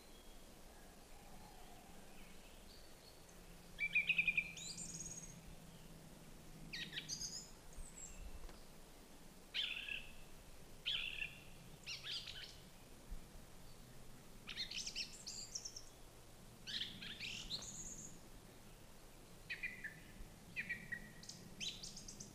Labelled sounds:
Song Thrush (Turdus philomelos)
- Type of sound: song